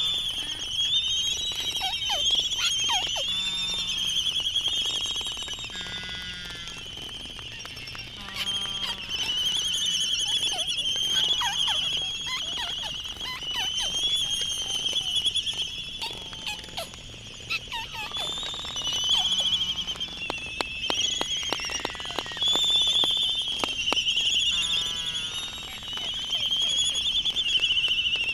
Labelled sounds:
Laysan Albatross (Phoebastria immutabilis)